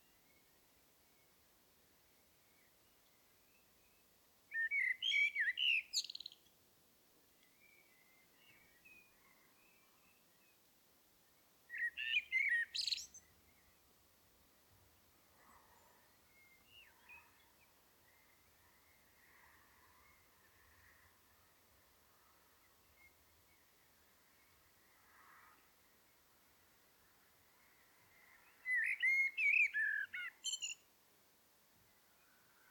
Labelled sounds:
Common Blackbird (Turdus merula)
- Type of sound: song